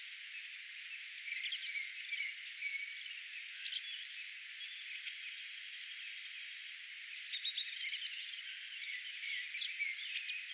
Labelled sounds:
Crested Becard (Pachyramphus validus)
- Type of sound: song
- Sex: male
- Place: Fazenda Angelim, Ubatuba, SP, Brazil
- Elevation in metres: 30
- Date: 2015-10-06 08:00